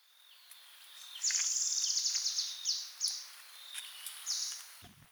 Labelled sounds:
Grey-headed Canary-flycatcher (Culicicapa ceylonensis)
- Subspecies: calochrysea
- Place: Nahm Dong park, Ban Xiang, Luang Prabang, Laos
- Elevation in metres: 550
- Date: 2020-12-31 08:20